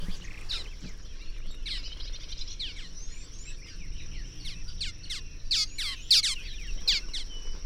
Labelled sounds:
Lesser Striped Swallow (Cecropis abyssinica)
- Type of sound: call
- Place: Ngulia Safari Lodge, Tsavo West National Park, Kenya
- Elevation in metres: 950
- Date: 2022-11-20 15:30